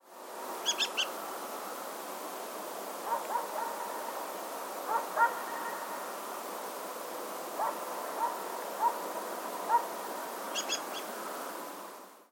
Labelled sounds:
Dusky Thrush (Turdus eunomus)
- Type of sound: call
- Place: Rechka Mishiha village at Baikal Ringing Station, Tankhoy, Irkutsk, Russian Federation
- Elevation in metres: 460
- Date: 2019-05-31 06:30